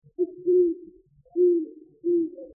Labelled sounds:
Great Horned Owl (Bubo virginianus)
- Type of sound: song
- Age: adult
- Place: Santiago, Santiago, Nuevo León, Mexico
- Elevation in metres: 650
- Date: 2021-03-23 06:00